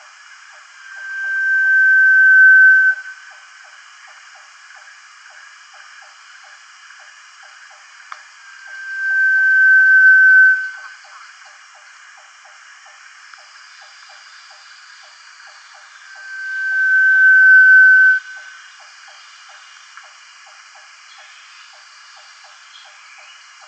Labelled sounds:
Rail-babbler (Eupetes macrocerus)
- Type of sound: song